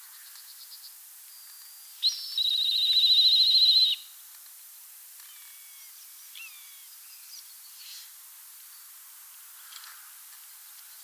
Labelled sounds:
Black Kite (Milvus migrans)